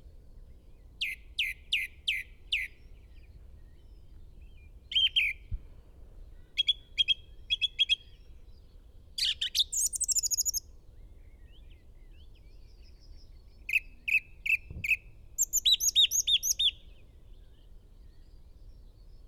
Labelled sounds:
Song Thrush (Turdus philomelos)
- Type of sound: song